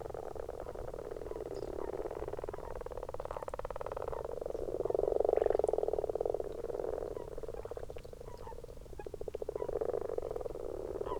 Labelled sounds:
Common Frog (Rana temporaria)
- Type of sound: advertisement call